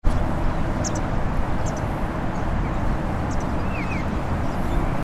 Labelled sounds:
White Wagtail (Motacilla alba)
- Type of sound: flight call
- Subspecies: ocularis
- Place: Datong District (near Taipei), Taipei City, Taiwan
- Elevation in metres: 0
- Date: 2014-12-24 07:36
- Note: Flight call of the wintering subspecies ocularis